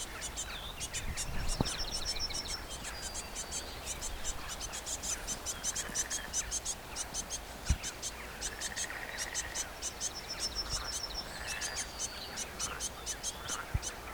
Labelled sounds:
Great Tit (Parus major)
- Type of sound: call
- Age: juvenile
- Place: Gedser, Kroghage, Denmark
- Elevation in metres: 2
- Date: 2010-06-05 06:16